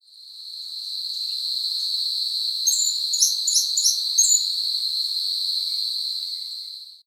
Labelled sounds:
Azure-crowned Hummingbird (Saucerottia cyanocephala)
- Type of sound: song
- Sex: male
- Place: Santuario Bosque de Niebla, Mexico
- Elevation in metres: 1400
- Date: 2017-03-21 17:30